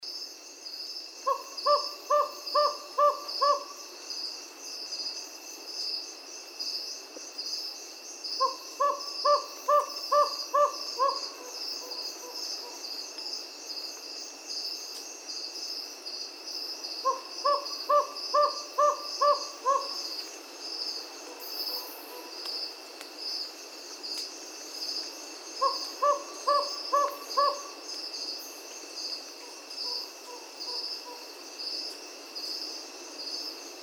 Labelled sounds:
Torotoroka Scops Owl (Otus madagascariensis)
- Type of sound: song
- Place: Berenty Reserve, Toliara Prov., Madagascar
- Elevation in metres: 40
- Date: 2007-11-26 11:30